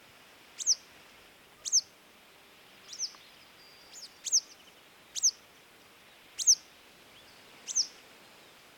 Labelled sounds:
Western Yellow Wagtail (Motacilla flava)
- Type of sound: alarm call, flight call
- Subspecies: flava
- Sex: female, male
- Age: adult
- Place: Gmina Kościan (near Łagiewniki), Kościan County, Greater Poland Voivodeship, Poland
- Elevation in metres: 70
- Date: 2022-06-12 12:14
- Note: Tree line and shrubs along a bypath in a meadows complex in a small river valley. Pair adult. Calls in flight. No edit